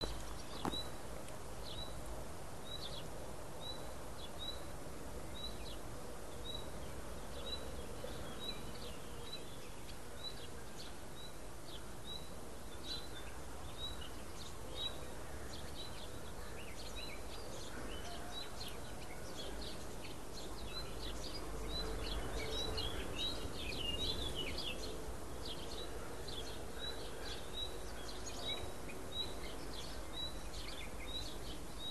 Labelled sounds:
Common Nightingale (Luscinia megarhynchos)
- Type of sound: call
- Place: Velletri, Città Metropolitana di Roma, Lazio, Italy
- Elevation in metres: 200
- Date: 2016-07-19 19:00
- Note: Calling at evening, probably from a 100 m distance. Probably calling from a Quercus sp. Weather: sunny with 5-10% of clouds